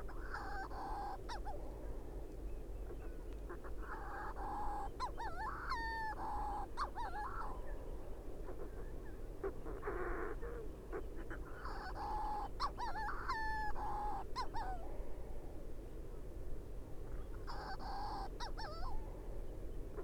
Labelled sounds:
Manx Shearwater (Puffinus puffinus)